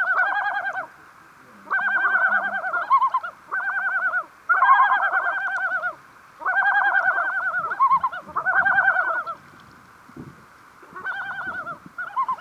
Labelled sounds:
Yellow-billed Loon (Gavia adamsii)
- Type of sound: call